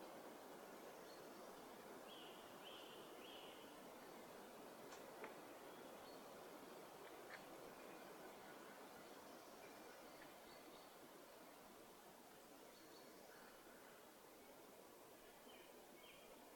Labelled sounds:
Grey-headed Woodpecker (Picus canus)
- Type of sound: drumming